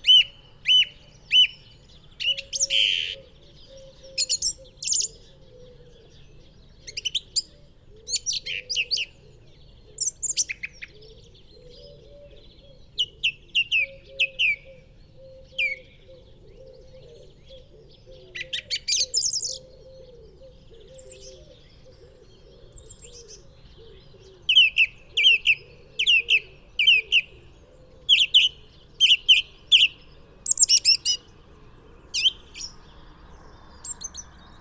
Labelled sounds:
Song Thrush (Turdus philomelos)
- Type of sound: song